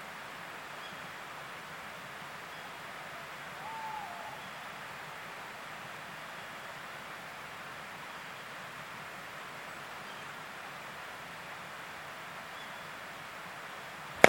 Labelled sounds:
Tawny Owl (Strix aluco)